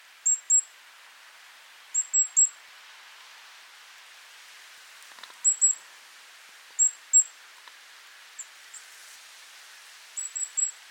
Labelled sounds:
Common Firecrest (Regulus ignicapilla)
- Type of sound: call
- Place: Gedser, Kroghage, Denmark
- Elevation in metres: 10
- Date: 2017-10-29 16:47
- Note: In this area it is not the most typical call we hear - almost a bit atypical. With 'overtone' of long-tail tit. A bird feeding low in mixed artificial tree and bush habitat in area previously an allotment area now almost converted in to small summer house area. Some shortening of intervals made (as long sections with no calls). Filtering option 'high pass' used in Audacity